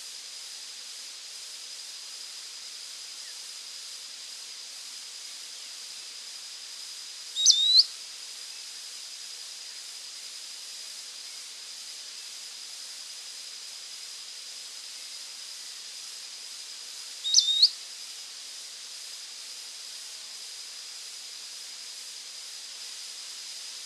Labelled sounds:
Forest Elaenia (Myiopagis gaimardii)
- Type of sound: song